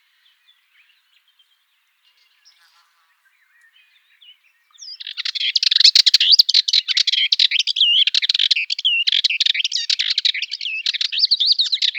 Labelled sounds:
Eastern Subalpine Warbler (Curruca cantillans)
- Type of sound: song